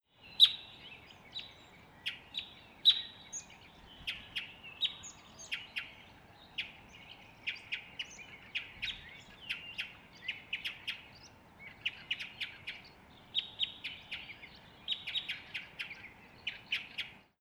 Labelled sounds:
Parrot Crossbill (Loxia pytyopsittacus)
- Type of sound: call, flight call, excitement call
- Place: Umeå stad, Västerbottens län, Sweden
- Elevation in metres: 10
- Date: 2021-05-09 08:00